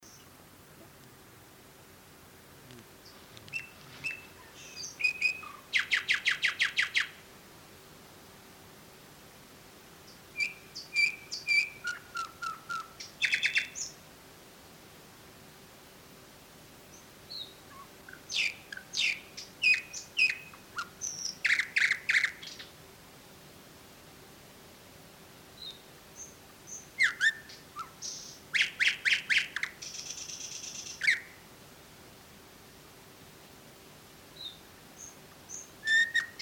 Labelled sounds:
Thrush Nightingale (Luscinia luscinia)
- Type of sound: song
- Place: Amsterdam, Amsterdam, Noord-Holland, Netherlands
- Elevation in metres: 0
- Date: 1993-05-22 23:00